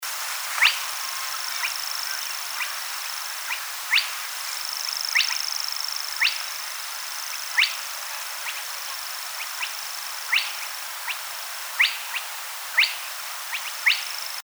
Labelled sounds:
Spotted Crake (Porzana porzana)
- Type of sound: song
- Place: Krępcewo, Powiat stargardzki, Zachodniopomorskie, Poland
- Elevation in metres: 20
- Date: 2021-07-07 23:00
- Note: 3 singing males